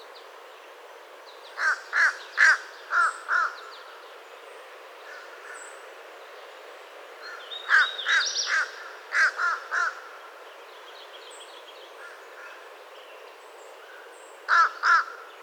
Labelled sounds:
Fish Crow (Corvus ossifragus)
- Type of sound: call